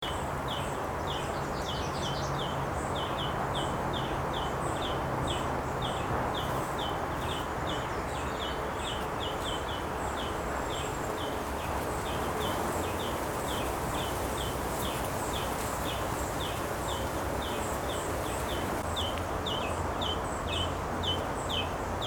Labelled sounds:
European Greenfinch (Chloris chloris)
- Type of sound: begging call
- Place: Cheboksary, gorod Cheboksary, Республика Чувашская - Чувашия, Russian Federation
- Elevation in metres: 190
- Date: 2014-06-26 12:00